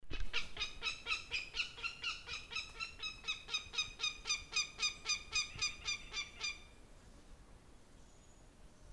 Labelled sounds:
Northern Goshawk (Accipiter gentilis)
- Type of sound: call
- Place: Ida Canyon, Huachuca Mountains, AZ, United States
- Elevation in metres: 1900
- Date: 2016-07-15 08:30
- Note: A pair of whiny juvs. were calling in the mid-elevation Sierra Madrean pine-oak woods, while an ad. eventually soared and circled overhead